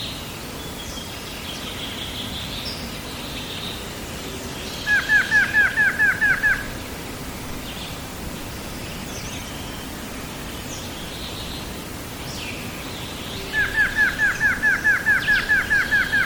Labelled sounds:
Variable Antshrike (Thamnophilus caerulescens)
- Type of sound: song